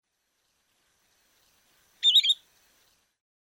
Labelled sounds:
American Golden Plover (Pluvialis dominica)
- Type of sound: Whistle
- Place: Estancia El Potrero (alrededores Puerto Unzue), Gualeguaychu, Entre Rios, Argentina
- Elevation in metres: 49